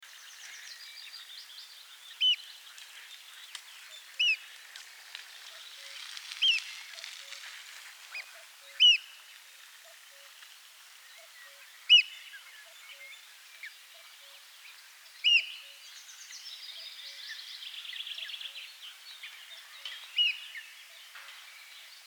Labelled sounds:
Eurasian Oystercatcher (Haematopus ostralegus)
- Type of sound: call
- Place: Dwingelderveld, Drenthe, Netherlands
- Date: 2009-05-07